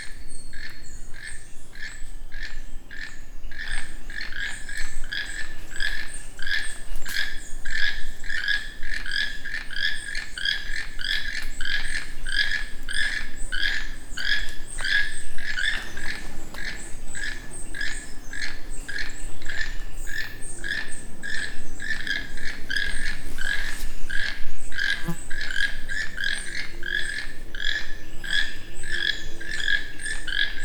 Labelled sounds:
Keel-billed Toucan (Ramphastos sulfuratus)
- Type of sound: song